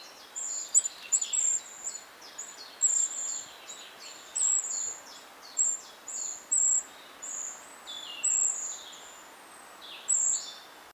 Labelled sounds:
Short-toed Treecreeper (Certhia brachydactyla)
- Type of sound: begging call